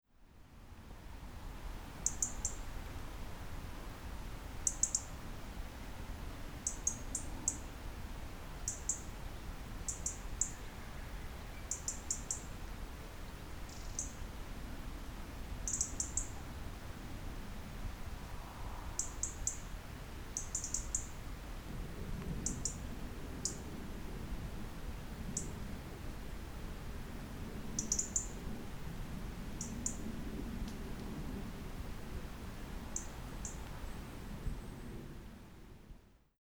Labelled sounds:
European Robin (Erithacus rubecula)
- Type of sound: alarm call
- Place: Naturpark Stromberg-Heuchelberg, Baden-Württemberg, Germany
- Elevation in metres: 280
- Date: 2015-10-17
- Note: Alarming at me. Noon